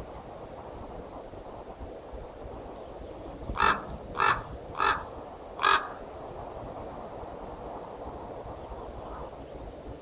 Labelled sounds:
Northern Raven (Corvus corax)
- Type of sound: call